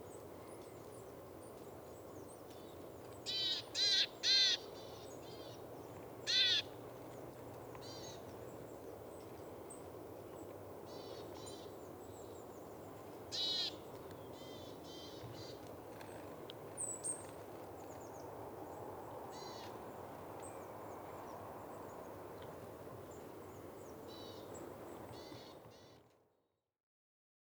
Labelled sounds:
Willow Tit (Poecile montanus)
- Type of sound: song